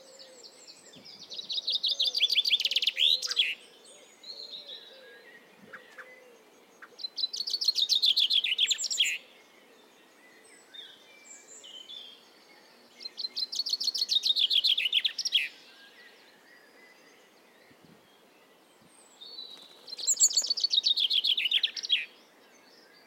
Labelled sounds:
Common Chaffinch (Fringilla coelebs)
- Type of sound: song